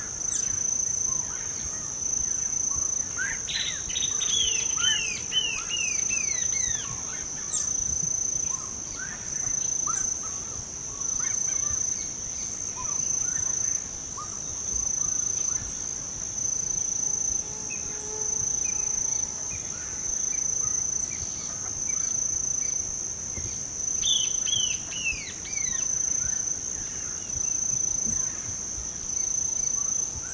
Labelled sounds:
Narrow-billed Woodcreeper (Lepidocolaptes angustirostris)
- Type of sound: call, song
- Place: Pilcomayo, Formosa, Argentina
- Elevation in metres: 80
- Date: 2018-04-18 19:30